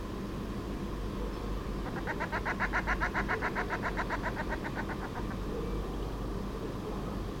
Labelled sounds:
Common Shelduck (Tadorna tadorna)
- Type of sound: nocturnal flight call
- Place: Plaça Vila VNG - Catalunya, Spain
- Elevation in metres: 20
- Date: 2021-05-05 02:26